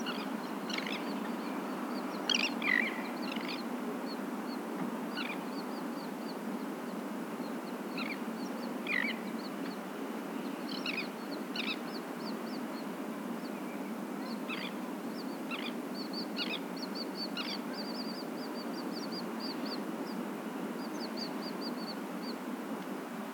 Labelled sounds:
Elegant Tern (Thalasseus elegans)
- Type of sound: call